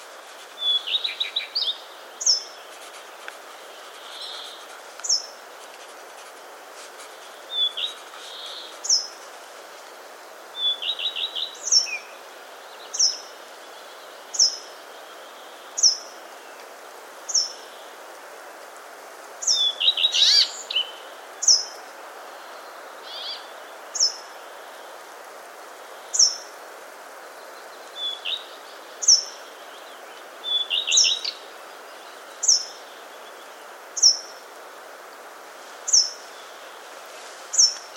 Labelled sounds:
Common Redstart (Phoenicurus phoenicurus)
- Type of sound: song
- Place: Dividal, Målselv, Troms, Norway
- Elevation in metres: 420
- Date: 2014-06-20 06:00
- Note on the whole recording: Anjavass